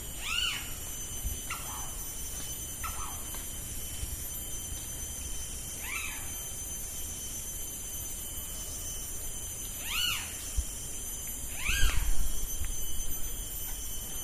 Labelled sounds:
Banded Broadbill (Eurylaimus javanicus)